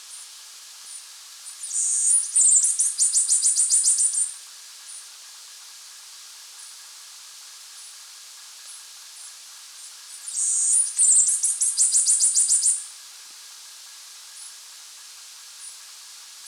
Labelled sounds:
Slate-colored Seedeater (Sporophila schistacea)